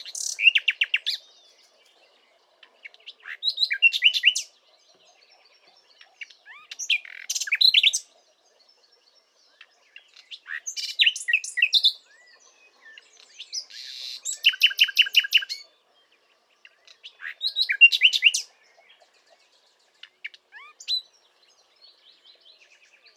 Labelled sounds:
Common Nightingale (Luscinia megarhynchos)
- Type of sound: song